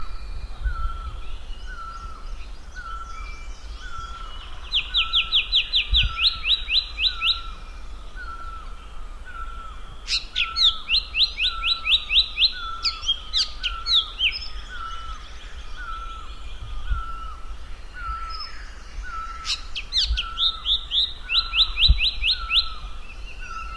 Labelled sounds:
Ashy Drongo (Dicrurus leucophaeus)
- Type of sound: song
- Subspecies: hopwoodi
- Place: Eaglenest Wildlife Sanctuary, Arunachal Pradesh, India
- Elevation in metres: 1900
- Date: 2011-03-25
- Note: Natural song. Singing from top of tree